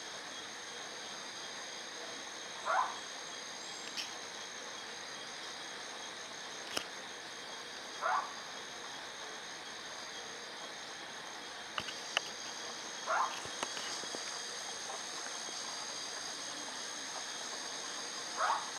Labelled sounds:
Indian Scops Owl (Otus bakkamoena)
- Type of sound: call